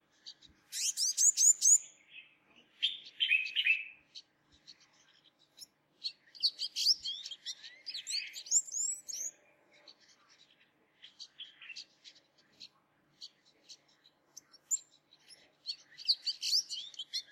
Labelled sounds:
Red-cheeked Cordon-bleu (Uraeginthus bengalus)
- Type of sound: song
- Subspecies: bengalus
- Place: Banfora, Comoe, Cascades, Burkina Faso
- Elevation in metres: 300
- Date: 2017-07-02 06:30